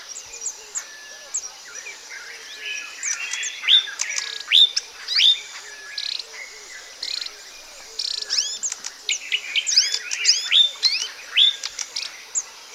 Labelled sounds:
Red-faced Cisticola (Cisticola erythrops)